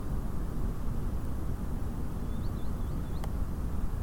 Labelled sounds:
Green Sandpiper (Tringa ochropus)
- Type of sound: call, flight call, nocturnal flight call
- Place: Filey, North Yorkshire, England, United Kingdom
- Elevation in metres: 40
- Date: 2021-04-26 22:10